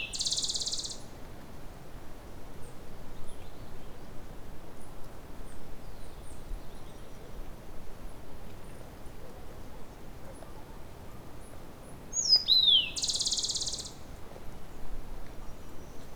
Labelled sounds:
Rufous-collared Sparrow (Zonotrichia capensis)
- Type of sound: song